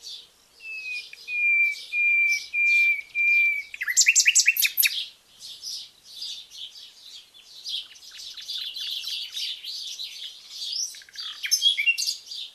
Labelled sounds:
House Sparrow (Passer domesticus)